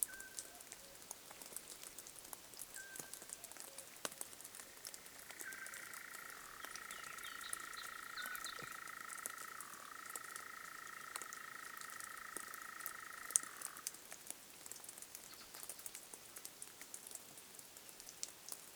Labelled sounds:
European Nightjar (Caprimulgus europaeus)
- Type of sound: song